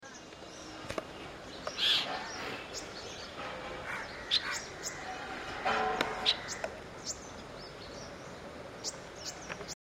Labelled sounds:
Chestnut-tailed Starling (Sturnia malabarica)
- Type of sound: call
- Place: Durgapur, Bardhaman, West Bengal, India
- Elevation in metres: 80
- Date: 2013-12-15 8:26